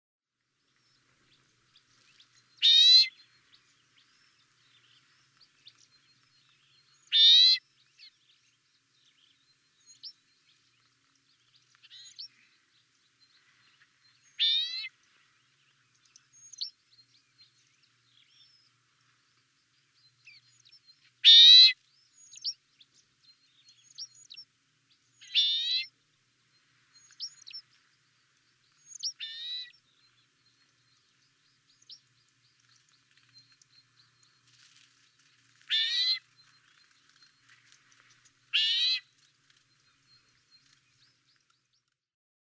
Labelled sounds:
Cape Longclaw (Macronyx capensis)
- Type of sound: call
- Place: Dullstroom area, Mpumalanga, South Africa
- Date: 2013-02-15 07:00